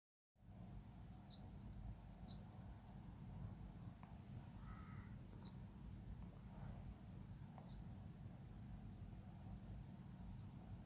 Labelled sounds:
Common Grasshopper Warbler (Locustella naevia)
- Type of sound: song
- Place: Sjöbo Municipality, Skåne län, Sweden
- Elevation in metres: 100
- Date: 2019-05-31 22:00